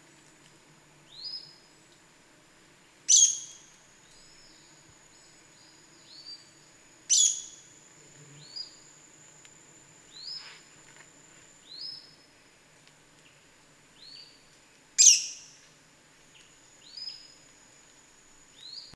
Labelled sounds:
Rufous-rumped Foliage-gleaner (Philydor erythrocercum)
- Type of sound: chamado